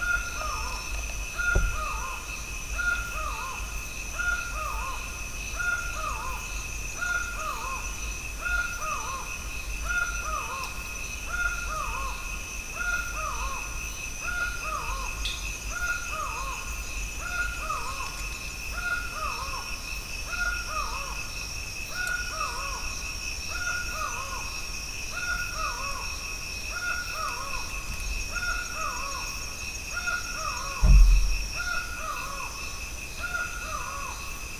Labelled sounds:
Laughing Falcon (Herpetotheres cachinnans)
- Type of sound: song